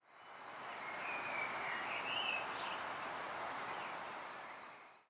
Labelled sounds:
Song Thrush (Turdus philomelos)
- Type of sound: nocturnal flight call
- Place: Hoboken, Antwerpen, Vlaanderen, Belgium
- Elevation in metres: 10
- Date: 2020-04-09 05:30